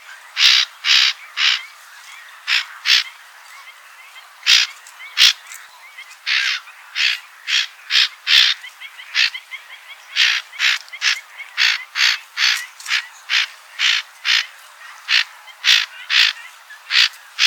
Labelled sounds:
Eurasian Reed Warbler (Acrocephalus scirpaceus)
- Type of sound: call
- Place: Vauvert, Gard, Languedoc-Roussillon, France
- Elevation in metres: 0
- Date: 2017-04-07 06:00